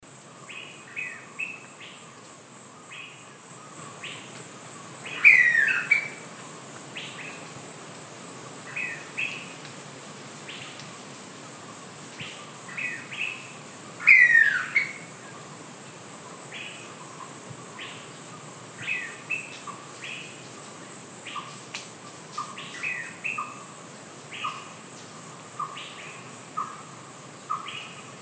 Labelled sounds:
Blue Pitta (Hydrornis cyaneus)
- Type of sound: song
- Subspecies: aurantiacus
- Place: Bokor National Park, Kampot Province, Cambodia
- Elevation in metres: 950
- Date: 2013-03-02 09:58